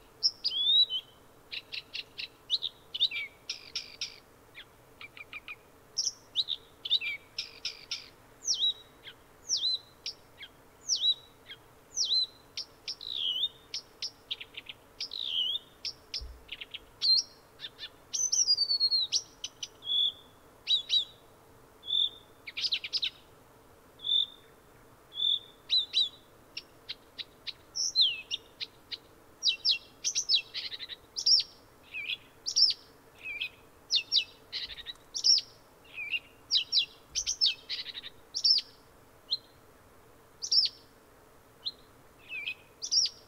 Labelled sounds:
Blyth's Reed Warbler (Acrocephalus dumetorum)